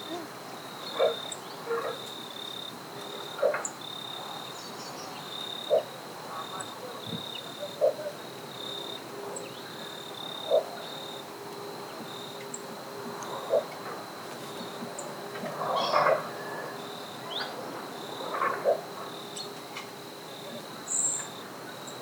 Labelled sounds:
Little Bittern (Ixobrychus minutus)
- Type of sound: call